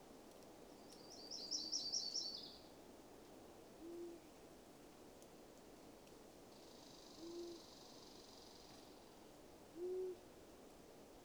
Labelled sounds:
Long-eared Owl (Asio otus)
- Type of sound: song
- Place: Stony Creek Camp, Yukon, Canada
- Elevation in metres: 1200
- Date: 2021-05-19 07:00